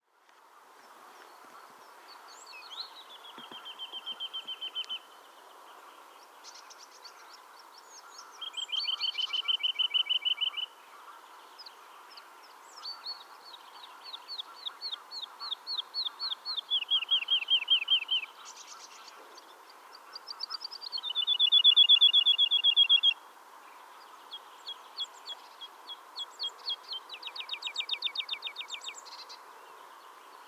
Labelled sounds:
Woodlark (Lullula arborea)
- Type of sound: song
- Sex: male
- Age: adult
- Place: Angarnsjöängen, Vallentuna Municipality, Stockholms län, Sweden
- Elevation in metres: 10
- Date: 2022-03-27 09:30
- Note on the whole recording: Song flight over breeding territory